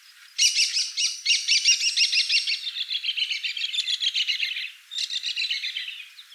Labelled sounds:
Brown-hooded Kingfisher (Halcyon albiventris)
- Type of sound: call
- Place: Moqhaka Local Municipality, Northern Free State, Free State, South Africa
- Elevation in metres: 1300
- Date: 2020-02-02 17:00
- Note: Calling along Vaal River